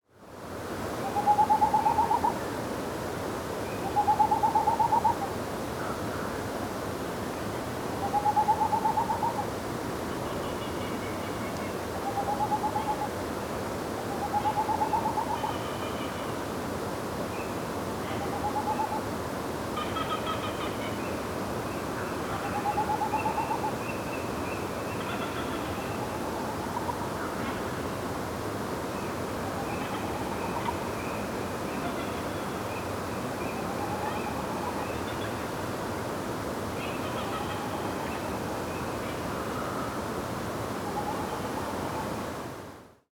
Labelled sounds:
Boreal Owl (Aegolius funereus)
- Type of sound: song
- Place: Älvdalen Municipality, Dalarna County, Sweden
- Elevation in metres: 700
- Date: 2022-05-29 22:30